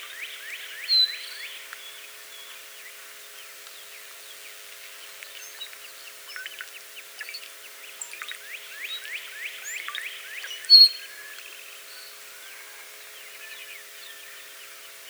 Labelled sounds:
Bronzed Cowbird (Molothrus aeneus)